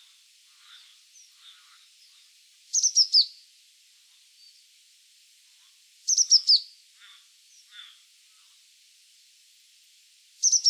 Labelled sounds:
Azure Tit (Cyanistes cyanus)
- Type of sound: call